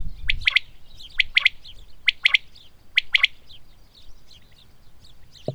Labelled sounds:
Common Quail (Coturnix coturnix)
- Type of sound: song
- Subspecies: conturbans
- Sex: male
- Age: adult
- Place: Canada dos Vinte, Portugal
- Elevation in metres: 140
- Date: 2023-07-24 19:02